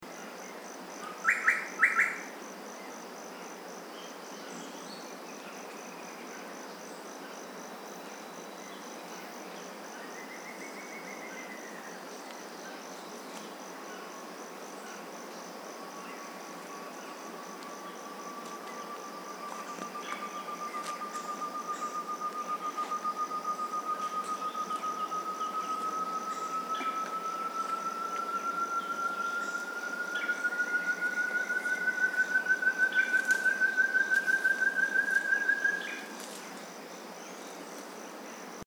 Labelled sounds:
Cryptic Antthrush (Chamaeza meruloides)
- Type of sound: call, song
- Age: adult
- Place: Reserva Biológica do Tinguá, Miguel Pereira, Rio de Janeiro, Brazil
- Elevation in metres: 850
- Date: 2020-11-14 12:00
- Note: Same XC605574